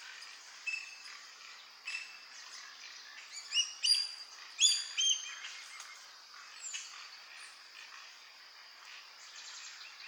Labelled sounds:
Common Black Hawk (Buteogallus anthracinus)
- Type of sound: song